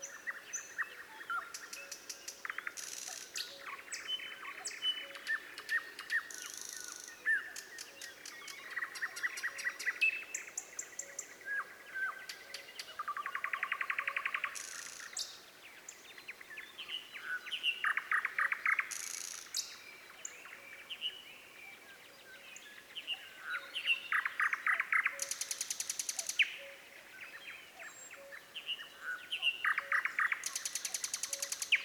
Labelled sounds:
Thrush Nightingale (Luscinia luscinia)
- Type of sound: song